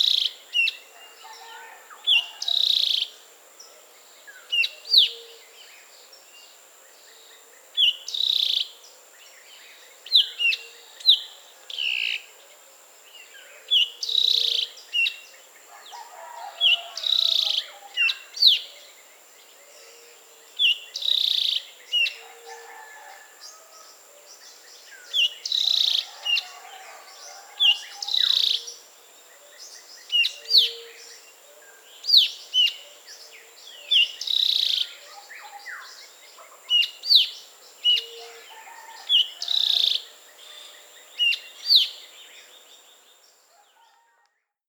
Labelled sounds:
Thick-billed Euphonia (Euphonia laniirostris)
- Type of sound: song